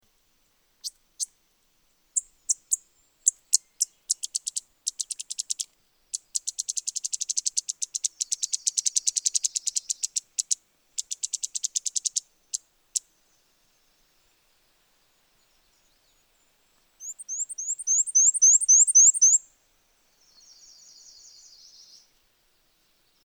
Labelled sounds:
Black-and-white Warbler (Mniotilta varia)
- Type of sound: call, song
- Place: Stony River Road, Lake Co., Minnesota, United States
- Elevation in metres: 575
- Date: 2012-06-06 10:00
- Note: calls and one song in response to playback, from a bird in mixed spruce-pine-birch forest